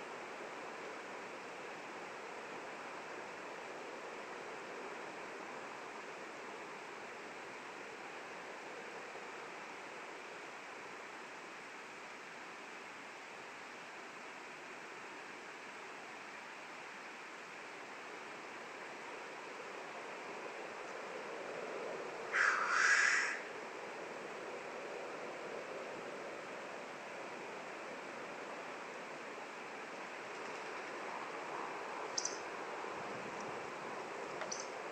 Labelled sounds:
Black Grouse (Lyrurus tetrix)
- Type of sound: song